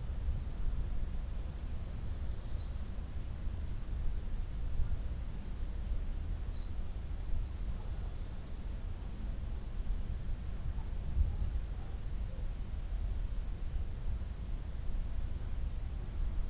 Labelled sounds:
Dunnock (Prunella modularis)
- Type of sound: call